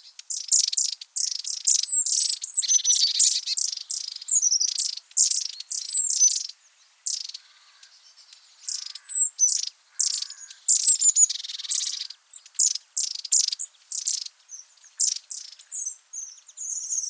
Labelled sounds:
Long-tailed Tit (Aegithalos caudatus)